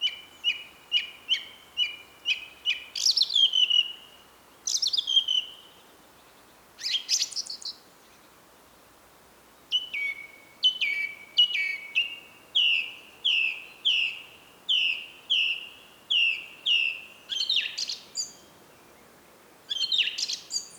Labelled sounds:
Song Thrush (Turdus philomelos)
- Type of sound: song